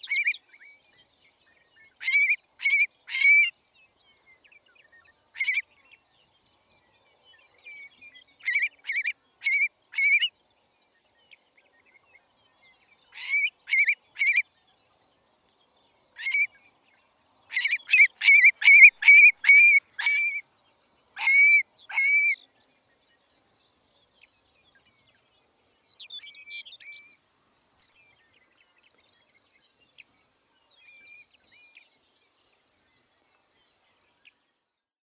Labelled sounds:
Long-billed Curlew (Numenius americanus)